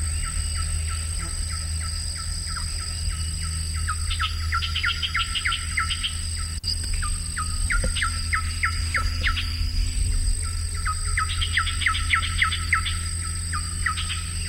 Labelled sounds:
Bold-striped Tit-Babbler (Mixornis bornensis)
- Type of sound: song